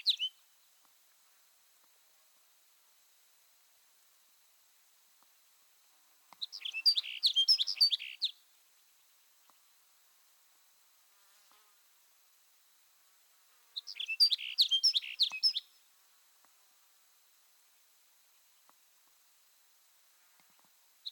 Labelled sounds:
Bell's Sparrow (Artemisiospiza belli)
- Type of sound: song